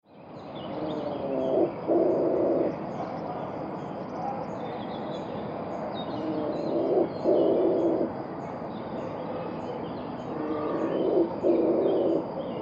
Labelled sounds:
Common Wood Pigeon (Columba palumbus)
- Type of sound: call, nesting call
- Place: Campos das Patiñas, San Miguel de Deiro, Vilanova, Pontevedra, Galicia, Spain
- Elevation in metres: 10
- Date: 2022-04-16 12:30